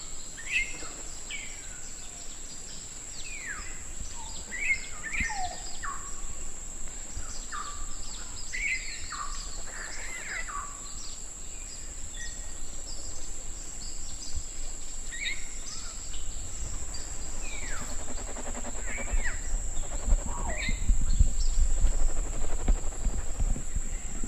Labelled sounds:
Principe Starling (Lamprotornis ornatus)
- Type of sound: song